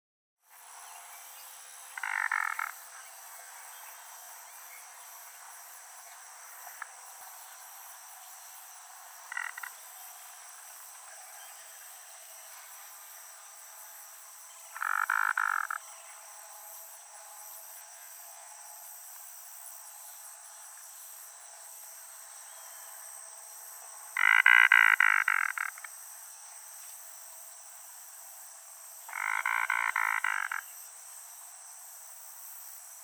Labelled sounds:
Anhinga (Anhinga anhinga)
- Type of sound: call
- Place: Orlando Wetlands, Christmas, Orange County, Florida, United States
- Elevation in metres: 0
- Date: 2013-06-18 07:55
- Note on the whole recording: Called from perch and then splashed into water